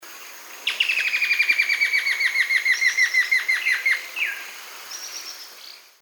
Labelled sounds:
Straight-billed Woodcreeper (Dendroplex picus)
- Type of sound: song
- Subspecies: picus
- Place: Brazil Serra dos Carajás. Rio Itacaiúnas, Brazil
- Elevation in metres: 170
- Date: 2005-10-27 15:03